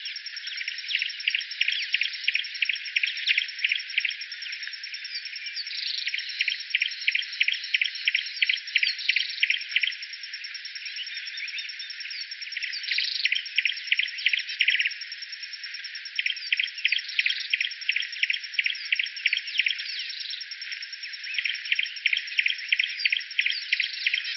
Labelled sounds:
Yellow-breasted Apalis (Apalis flavida)
- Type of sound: song
- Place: Arusha Region, Tanzania
- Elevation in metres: 950
- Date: 2018-06-09 13:30